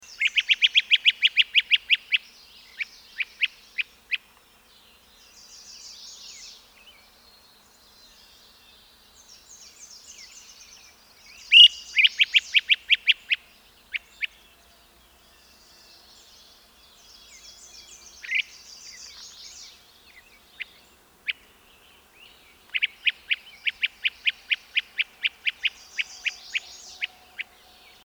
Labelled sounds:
Great Crested Flycatcher (Myiarchus crinitus)
- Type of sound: call
- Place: Pondicherry Wildlife Refuge, Coos Co., New Hampshire, United States
- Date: 2010-05-25 07:40